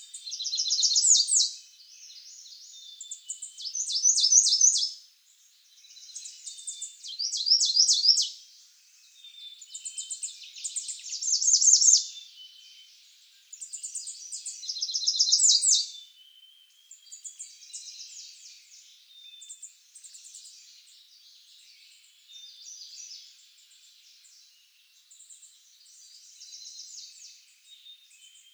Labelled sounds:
American Redstart (Setophaga ruticilla)
- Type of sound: song